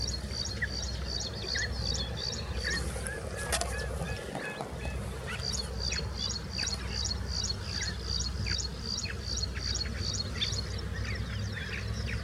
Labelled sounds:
Basra Reed Warbler (Acrocephalus griseldis)
- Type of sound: song
- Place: Riyadh, Riyadh Province, Saudi Arabia
- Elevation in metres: 480
- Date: 2018-05-19 09:00
- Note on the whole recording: One of three males seemingly singing on territory perhaps 50 meters or more apart. Only one sang visibly from the top of the reed bed earlier in the morning, of which I have a video recording. These recordings were made an hour or so later and the BRWs were tucked down in the reeds, mostly out of sight aside from occasional glimpses, and their singing was more subdued